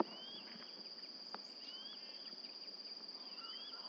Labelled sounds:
Blackish Rail (Pardirallus nigricans)
- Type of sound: call
- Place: Anorí, Antioquia, Colombia
- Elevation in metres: 1600
- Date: 2018-09-10 16:30